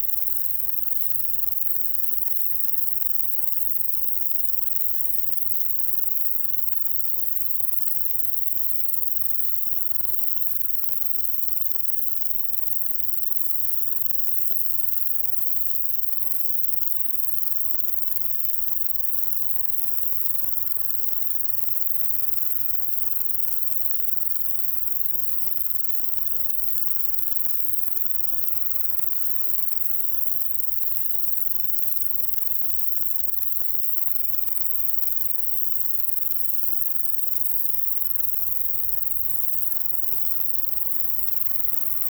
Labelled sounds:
Bicolorana bicolor
- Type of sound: calling song